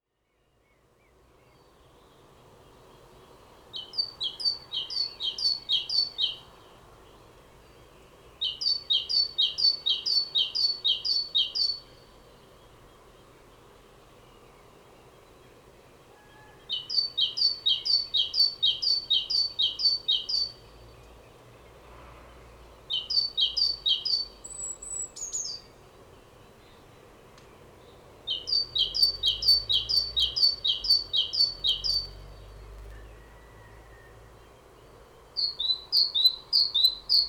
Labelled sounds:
Great Tit (Parus major)
- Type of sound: call
- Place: Bodegraven, Bodegraven-Reeuwijk, Zuid-Holland, Netherlands
- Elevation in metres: 0
- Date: 2023-05-25 05:09